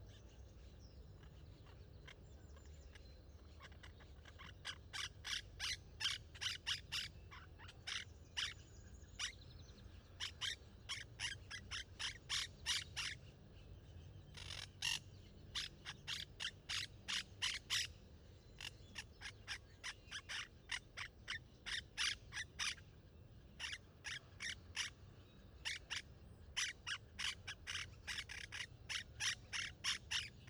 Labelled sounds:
Monk Parakeet (Myiopsitta monachus)
- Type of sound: call